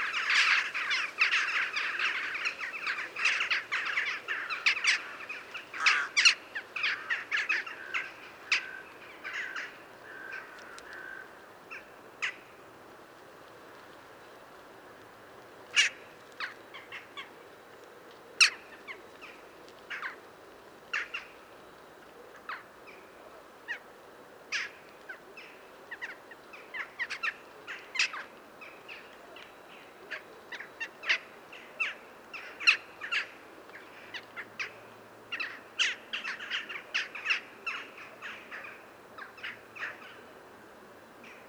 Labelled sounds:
Western Jackdaw (Coloeus monedula)